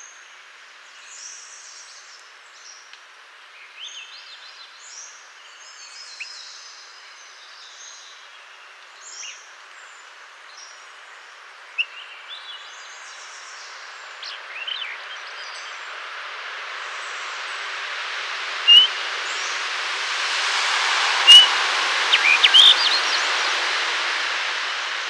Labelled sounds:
Swainson's Thrush (Catharus ustulatus)